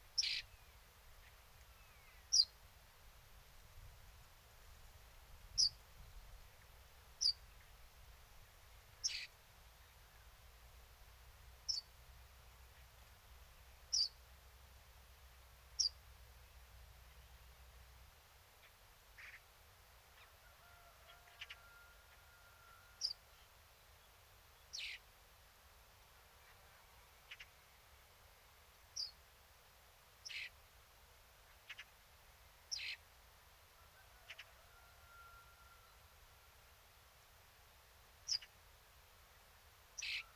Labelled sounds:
Corn Bunting (Emberiza calandra)
- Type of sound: call